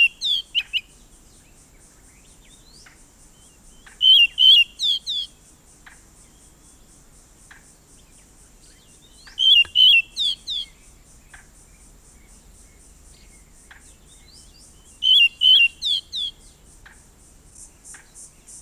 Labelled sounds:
Kurrichane Thrush (Turdus libonyana)
- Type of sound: song